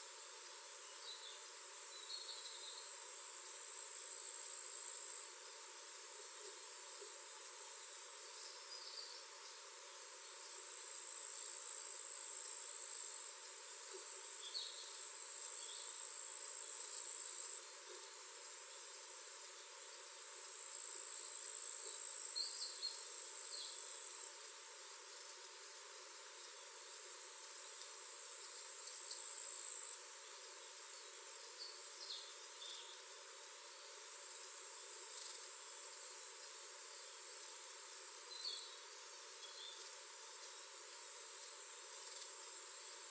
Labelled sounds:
European Robin (Erithacus rubecula)
- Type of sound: song